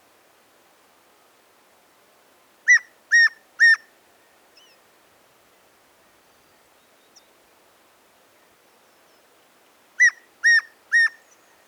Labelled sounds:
Tawny Antpitta (Grallaria quitensis)
- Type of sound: song